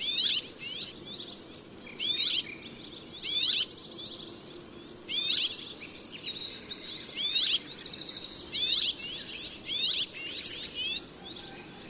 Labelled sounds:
Rock Sparrow (Petronia petronia)
- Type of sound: song